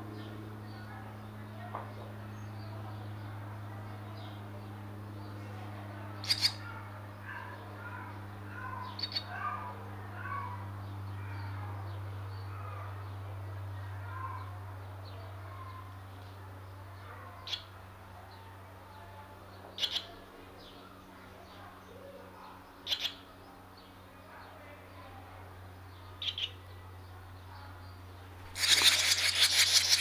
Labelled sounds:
Barn Swallow (Hirundo rustica)
- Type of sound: begging call